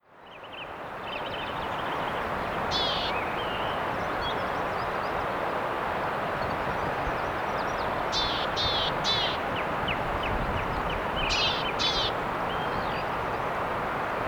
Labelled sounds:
Willow Tit (Poecile montanus)
- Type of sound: call
- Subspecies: montanus
- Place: Mercantour National Park (near Tende), Alpes-Maritimes, Provence-Alpes-Côte d'Azur, France
- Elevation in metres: 1600
- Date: 2015-04-14 07:00
- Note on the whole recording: A Roe Deer (Capreolus capreolus) can be heard too